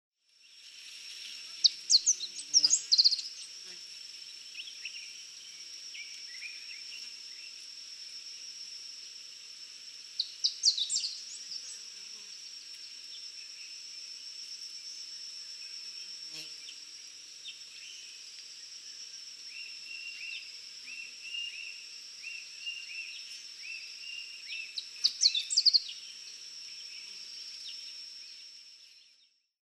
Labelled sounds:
Purple-banded Sunbird (Cinnyris bifasciatus)
- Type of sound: song
- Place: Kasanka National Park, Northern Province, Zambia
- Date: 2016-09-21 16:00